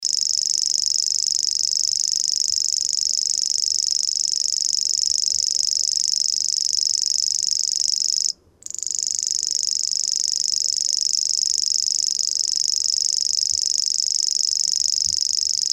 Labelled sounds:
Common Grasshopper Warbler (Locustella naevia)
- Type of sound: song
- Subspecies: naevia
- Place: Leina, Sandsöya, Möre og Romsdal, Norway
- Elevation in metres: 10
- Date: 2011-06-07